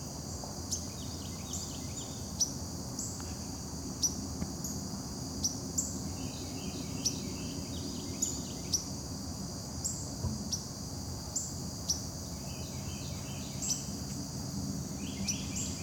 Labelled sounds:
Painted Bunting (Passerina ciris)
- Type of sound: call
- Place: Red River National Wildlife Refuge- Headquarters Unit, Bossier Parish, Louisiana, United States
- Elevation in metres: 50
- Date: 2014-08-03 06:44
- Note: Fol XC217066 Portion of same recording- after walking slightly closer to bird